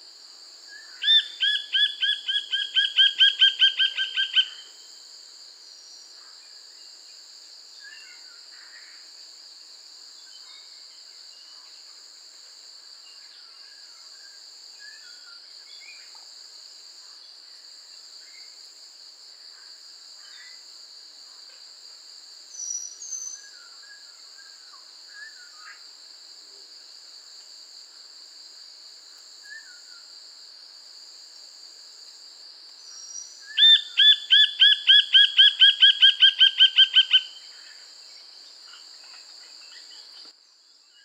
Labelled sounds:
Bay Woodpecker (Blythipicus pyrrhotis)
- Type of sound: song